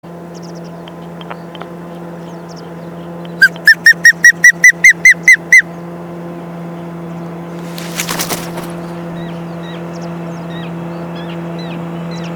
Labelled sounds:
Western Osprey (Pandion haliaetus)
- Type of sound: alarm call
- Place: Vorotynskiy rayon, Nizhegorodskaya oblast', Russian Federation
- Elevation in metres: 60
- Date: 2015-06-24 20:00